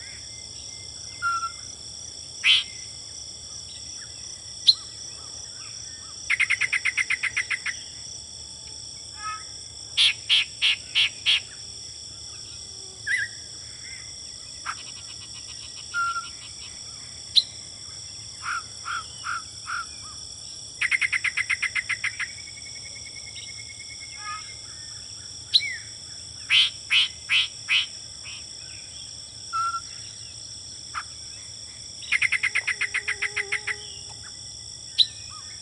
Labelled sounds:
Yellow-breasted Chat (Icteria virens)
- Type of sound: song